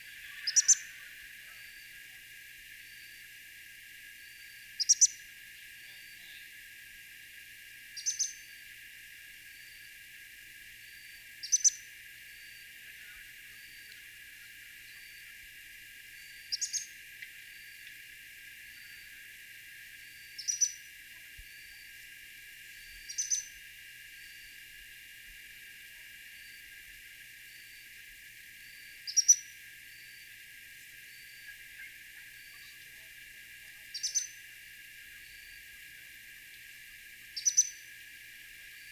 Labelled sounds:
Ferruginous Pygmy Owl (Glaucidium brasilianum)
- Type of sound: call